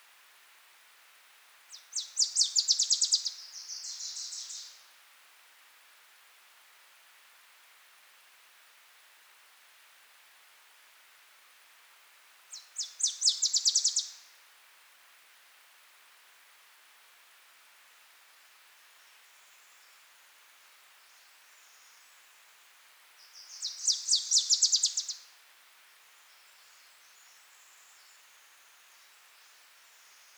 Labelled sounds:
Wilson's Warbler (Cardellina pusilla)